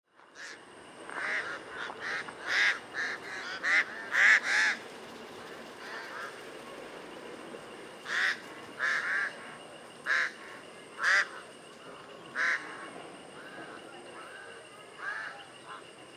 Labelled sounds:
Pied Crow (Corvus albus)
- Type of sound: call
- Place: Kakum NP, Ghana
- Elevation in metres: 140
- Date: 2017-11-04 15:50